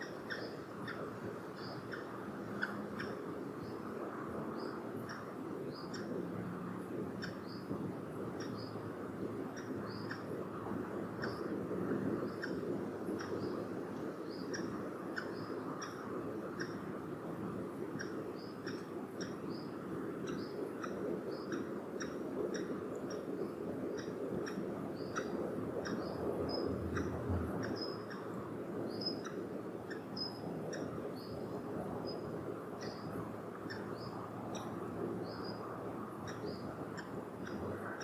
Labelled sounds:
Grey-headed Woodpecker (Picus canus)